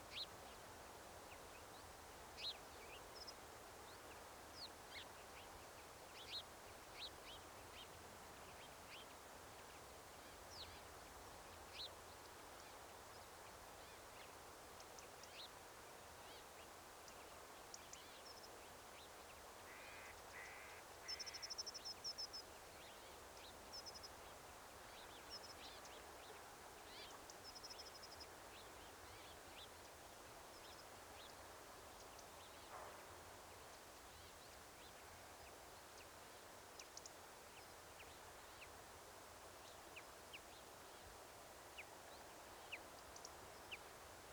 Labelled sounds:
House Sparrow (Passer domesticus)
- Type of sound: flight call